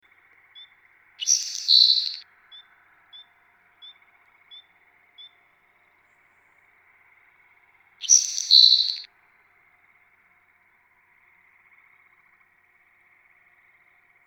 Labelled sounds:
Nelson's Sparrow (Ammospiza nelsoni)
- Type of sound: song
- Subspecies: nelsoni
- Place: McGregor Marsh, Aitkin Co., Minnesota, United States
- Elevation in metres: 380
- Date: 2012-06-03 23:30